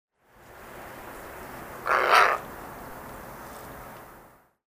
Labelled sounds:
Snowy Egret (Egretta thula)
- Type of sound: flight call
- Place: Tijuana Slough NWR, trail from south end of 5th street, Imperial Beach, California, United States
- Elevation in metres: 0
- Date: 2018-01-21 09:53
- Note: pair in chase